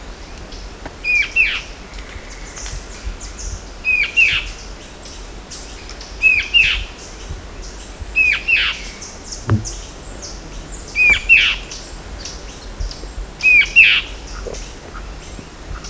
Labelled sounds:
Peruvian Warbling Antbird (Hypocnemis peruviana)
- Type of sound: call
- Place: Noel Kempff Mercado National Park, Los Fierros, Bolivia
- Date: 2002-10-28
- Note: Perch height 1.5 m. Distance to mike: 6 m. Response to playback. Bird approached on playback. female calls after playback of male song. Habitat: Evergreen lowland forest, Terra firme forest. Ref: NKM01B456